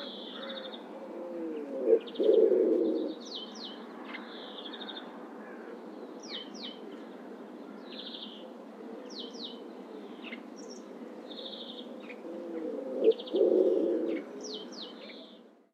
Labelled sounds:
Common Wood Pigeon (Columba palumbus)